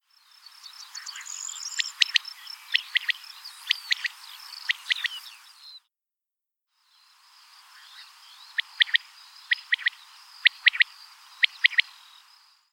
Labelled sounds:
Common Quail (Coturnix coturnix)
- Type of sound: call
- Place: Badra-Baerental, Kyffhaeuser, Thueringen, Germany
- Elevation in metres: 240
- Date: 2007-05-28
- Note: in dry grassland (wasteland); remark the deviating initial call